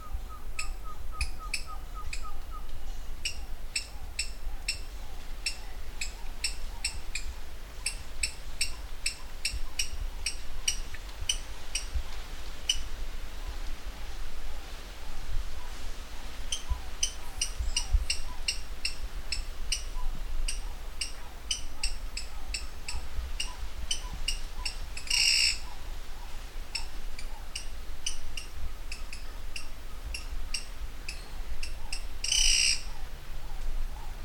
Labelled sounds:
Snethlage's Tody-Tyrant (Hemitriccus minor)
- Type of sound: call, song
- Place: Sinop, Mato Grosso, Brazil
- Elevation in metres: 340
- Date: 2021-10-09 08:30